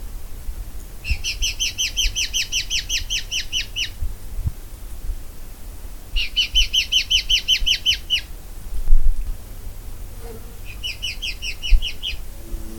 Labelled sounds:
Fuscous Flycatcher (Cnemotriccus fuscatus)
- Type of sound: song
- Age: adult
- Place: Santa Rita do Novo Destino, Goiás, Chácara Jayrson, Brazil
- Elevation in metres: 500
- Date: 2021-02-02 10:50